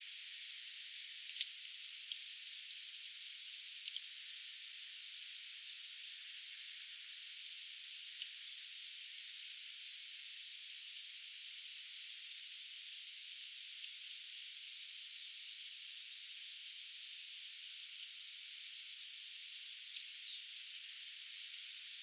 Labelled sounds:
Goldcrest (Regulus regulus)
- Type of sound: call
- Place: Siebentischwald, Augsburg, Bavarian Swabia, Bavaria, Germany
- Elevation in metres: 500
- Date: 2014-10-18 08:30